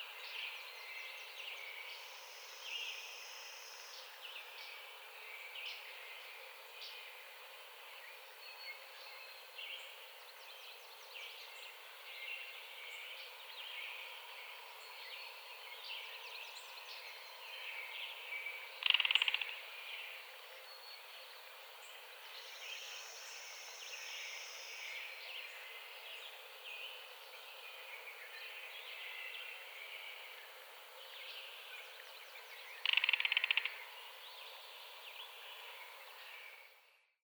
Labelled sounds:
Belted Kingfisher (Megaceryle alcyon)
- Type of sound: call